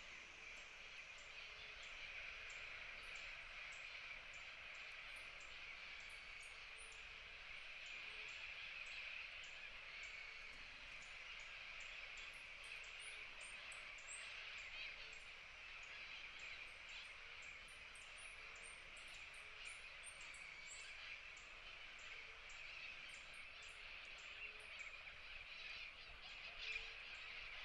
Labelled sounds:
Mitred Parakeet (Psittacara mitratus)
- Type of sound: call